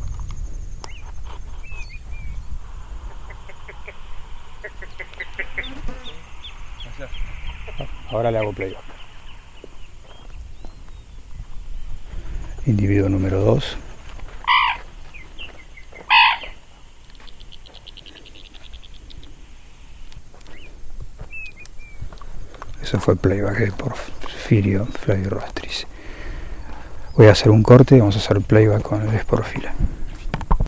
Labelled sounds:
Ibera Seedeater (Sporophila digiacomoi)